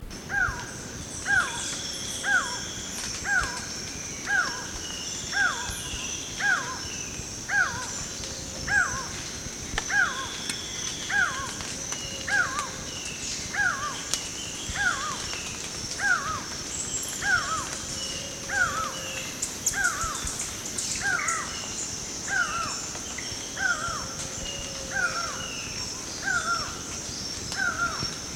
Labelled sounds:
Laughing Falcon (Herpetotheres cachinnans)
- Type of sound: song
- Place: Carara NP, Puntarenas, Costa Rica
- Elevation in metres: 0
- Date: 1991-12-23 10:30
- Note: ID certainty 100%. (Archiv. tape 21 side A track 12 seq. A)